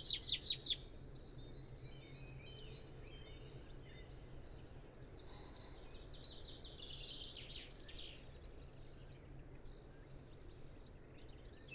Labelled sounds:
European Robin (Erithacus rubecula)
- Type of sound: song